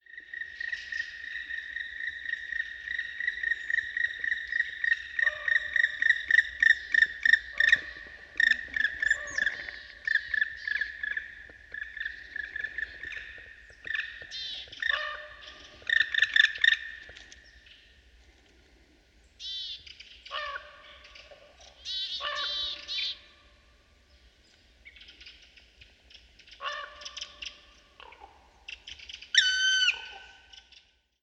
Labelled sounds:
Black Woodpecker (Dryocopus martius)
- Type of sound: song
- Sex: male
- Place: Styggrubba, Vilhelmina Municipality, Västerbottens län, Sweden
- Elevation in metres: 550
- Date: 2022-09-20 14:00